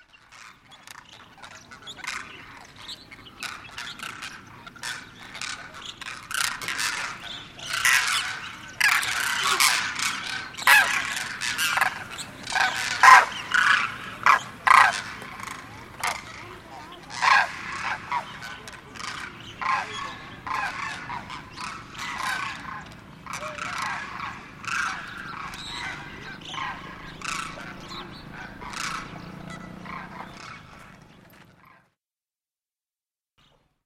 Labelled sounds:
Demoiselle Crane (Grus virgo)